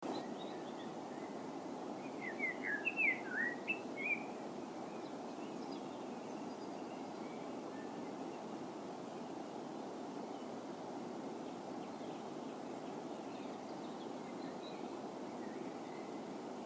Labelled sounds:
Common Blackbird (Turdus merula)
- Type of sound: song
- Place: Augsburg, Siebentischwald, east of past Behringer Hof, Germany
- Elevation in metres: 500
- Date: 2017-06-11 03:30
- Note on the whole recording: "very early morning song" -- in mixed forest...in close low bushes and low trees, with undergrowth -- sound was over 4 days long trapped at this place > habi{KNÖd-2}